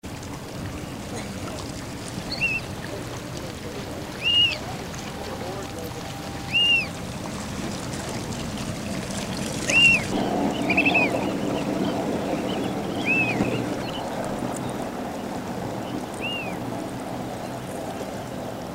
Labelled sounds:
American Oystercatcher (Haematopus palliatus)
- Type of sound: call
- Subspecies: palliatus
- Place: Fort Gaines, Dauphin Island, Alabama, United States
- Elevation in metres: 0
- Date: 2010-10-16
- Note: A bird flying from the rocks along the shore then being spooked off again by a boater